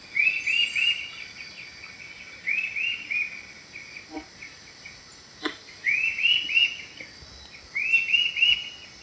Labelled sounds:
Sibilant Sirystes (Sirystes sibilator)
- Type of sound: song
- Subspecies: sibilator
- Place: Piraí, Rio de Janeiro, Brazil
- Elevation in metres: 460
- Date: 2022-02-26 08:15